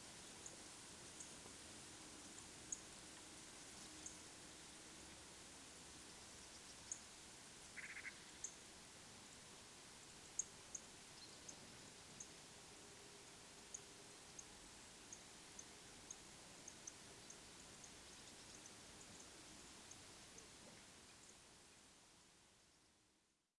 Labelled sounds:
Rustic Bunting (Emberiza rustica)